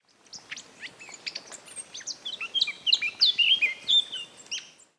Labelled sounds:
Eurasian Blackcap (Sylvia atricapilla)
- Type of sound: song
- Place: Naharkhoran trail, Gorgan, Golestan Province, Iran
- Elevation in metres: 950
- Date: 2019-11-22 15:40